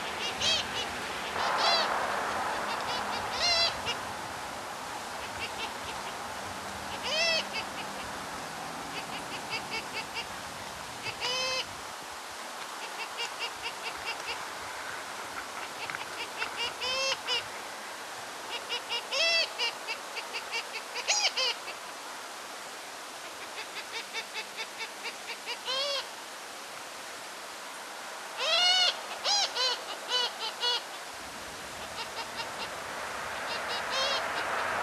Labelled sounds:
Magellanic Woodpecker (Campephilus magellanicus)